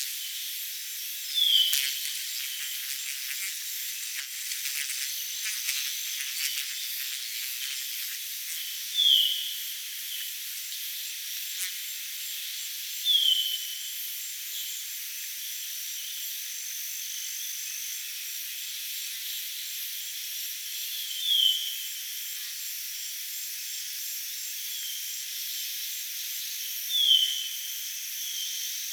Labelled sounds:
Waller's Starling (Onychognathus walleri)
- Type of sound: song